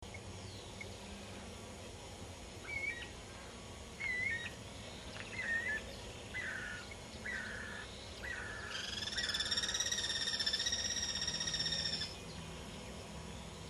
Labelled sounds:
Guira Cuckoo (Guira guira)
- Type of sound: song
- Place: near Minas, Lavalleja, Uruguay
- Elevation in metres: 00
- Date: 2006-10-08 9:15